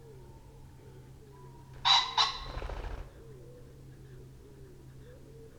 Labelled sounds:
Common Pheasant (Phasianus colchicus)
- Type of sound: call
- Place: Great Britain (near West Lutton), North Yorkshire, England, United Kingdom
- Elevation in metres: 110
- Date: 2019-04-14 04:59
- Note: Pheasant call ... not filtered ... pre-amped mics in SASS ... background noise ... taken from extended recording